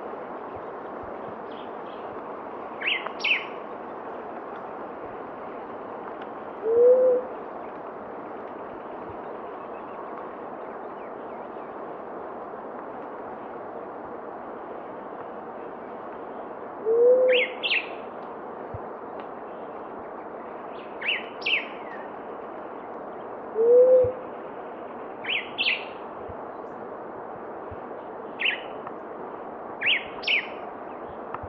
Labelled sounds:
Blue-headed Quail-Dove (Starnoenas cyanocephala)
- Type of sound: song